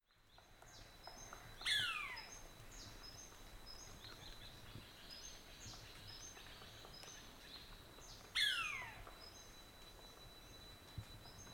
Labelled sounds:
Bar-bellied Pitta (Hydrornis elliotii)
- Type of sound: call
- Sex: female
- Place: Cat Tien National Park - Trail to Crocodile Lake, Vietnam
- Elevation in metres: 170
- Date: 2019-12-27 11:00
- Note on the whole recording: Female calling to playback along Crocodile Lake Trail. Another (presumed mate) calling nearby just before but not seen. This bird seen several times after recording made, foraging on forest floor c10m off trail. Very short section at 0:15 excised due to idiot (recordist!) whispering